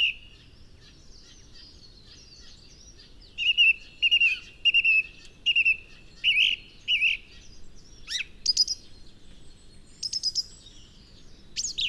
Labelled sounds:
Song Thrush (Turdus philomelos)
- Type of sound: song